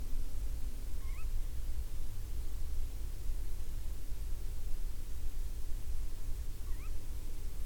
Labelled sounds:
Red Knot (Calidris canutus)
- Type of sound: flight call
- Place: Copper Lane, Meath, County Meath, Ireland
- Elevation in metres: 90
- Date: 2021-11-18 03:00
- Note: Nocmig call